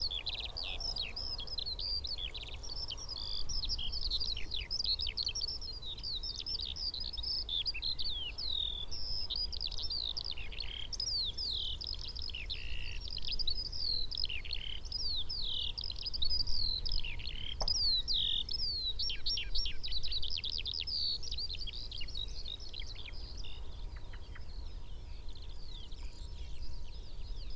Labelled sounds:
Eurasian Skylark (Alauda arvensis)
- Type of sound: song
- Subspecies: arvensis
- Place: Ryedale District (near West Lutton), North Yorkshire, England, United Kingdom
- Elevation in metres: 90
- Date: 2021-07-01 06:10